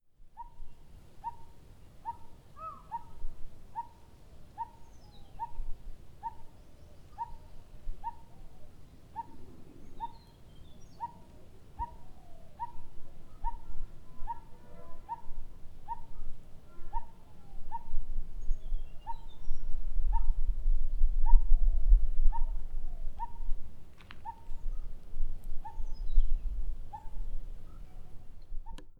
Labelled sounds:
Coppersmith Barbet (Psilopogon haemacephalus)
- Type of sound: song
- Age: adult
- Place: Hyderabad, Hyderabad, Telangana, India
- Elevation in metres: 500
- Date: 2020-02-28 08:30
- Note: Singing on the tree top. Open forest, scrubs. Noise reduction